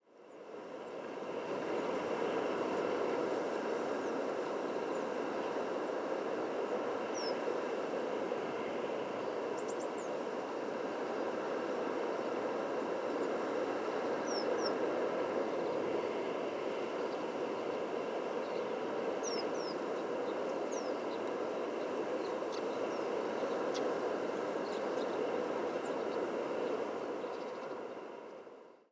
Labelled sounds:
Horned Lark (Eremophila alpestris)
- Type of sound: call, flight call
- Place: Landsort, Nynäshamn Municipality, Stockholms län, Sweden
- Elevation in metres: 10
- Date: 2023-10-13 09:30